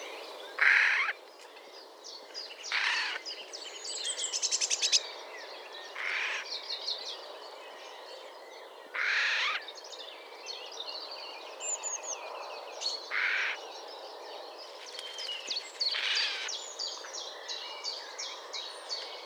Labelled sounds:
Eurasian Jay (Garrulus glandarius)
- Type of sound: call
- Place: Les Bréviaires, Yvelines, Île-de-France, France
- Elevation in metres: 170
- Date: 2019-03-30 07:00